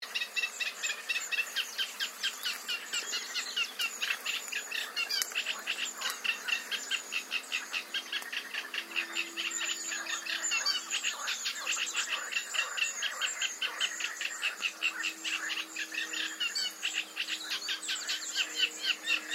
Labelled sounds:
Eurasian Reed Warbler (Acrocephalus scirpaceus)
- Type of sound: song
- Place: La Puye, Vienne, Poitou-Charentes, France
- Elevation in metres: 110
- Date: 2015-05-11 10:00
- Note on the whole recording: Reed bed in a pond